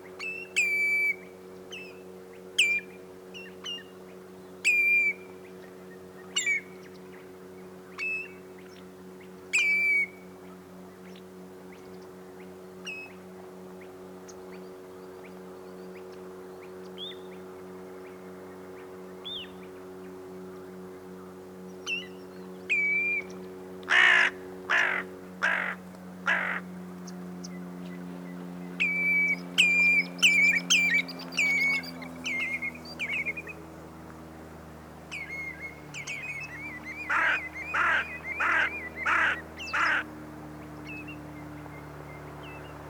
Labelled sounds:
Common Redshank (Tringa totanus)